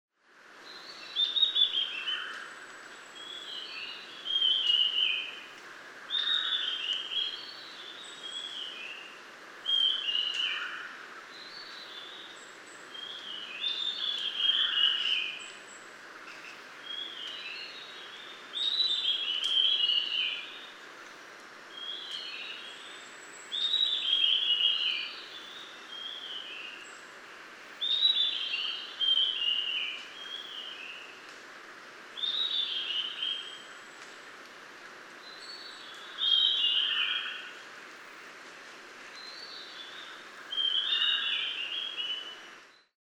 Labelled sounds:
Mountain Wren-Babbler (Gypsophila crassa)
- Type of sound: song
- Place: Mount Kinabalu lower slopes, Mempening trail, Sabah, Borneo, Malaysia
- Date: 2017-02-03 11:00